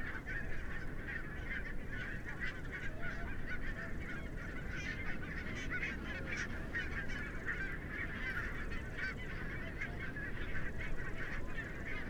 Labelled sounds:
Barnacle Goose (Branta leucopsis)